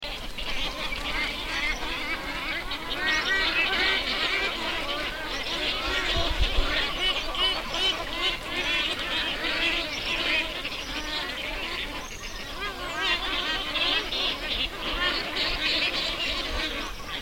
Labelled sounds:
White-faced Ibis (Plegadis chihi)
- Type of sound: song
- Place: Veranópolis, Rio Grande do Sul, Brazil
- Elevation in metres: 630
- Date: 2008-12-04
- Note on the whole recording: nest colony